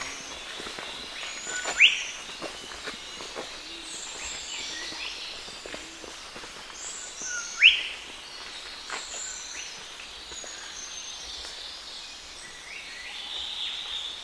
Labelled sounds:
Sulphur-vented Whistler (Pachycephala sulfuriventer)
- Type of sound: song
- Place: Lore Lindu National Park, Sulawesi, Indonesia
- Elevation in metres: 1900
- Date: 2014-09-09 10:30